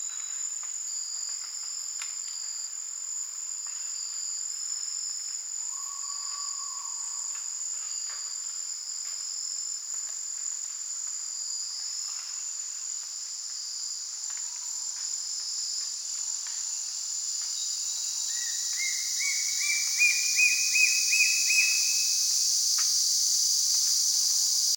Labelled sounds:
Moluccan Goshawk (Accipiter henicogrammus)
- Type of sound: song